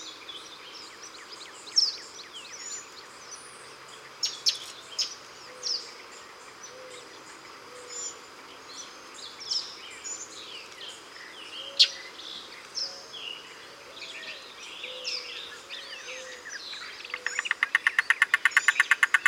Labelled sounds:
Yellow-billed Cuckoo (Coccyzus americanus)